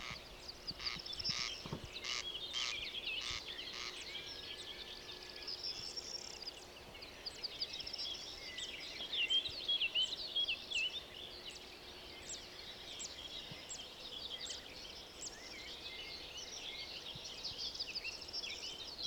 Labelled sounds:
Corn Crake (Crex crex)
- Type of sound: song
- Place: Varennes-le-Grand, Saône-et-Loire, Bourgogne-Franche-Comté, France
- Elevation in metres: 170
- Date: 2020-05-21 07:00